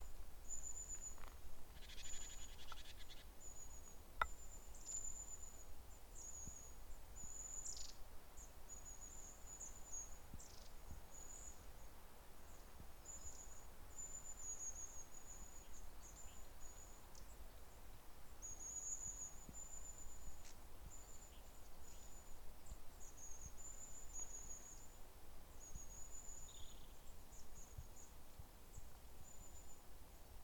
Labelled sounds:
Long-tailed Tit (Aegithalos caudatus)
- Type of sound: call
- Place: City of Canterbury (near Waltham), Kent, England, United Kingdom
- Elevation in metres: 120
- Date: 2022-01-20 16:00